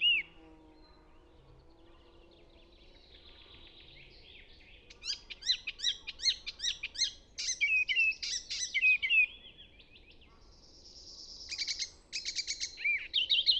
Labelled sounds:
Icterine Warbler (Hippolais icterina)